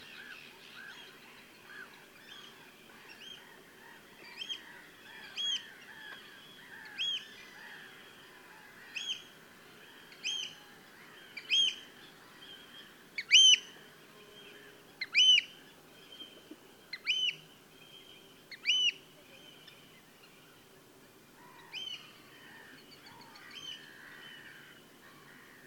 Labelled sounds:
Eurasian Oystercatcher (Haematopus ostralegus)
- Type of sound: flight call
- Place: Robertsfors Ö, Robertsfors Municipality, Västerbottens län, Sweden
- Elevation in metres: 0
- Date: 2008-07-13 22:30